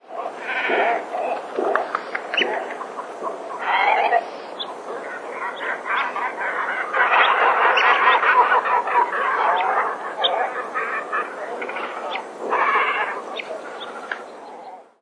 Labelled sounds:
Great Cormorant (Phalacrocorax carbo)
- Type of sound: call
- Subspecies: sinensis
- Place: Mai Po Nature Reserve, New Territories, Hong Kong, China
- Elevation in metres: 0
- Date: 2013-12-28 14:30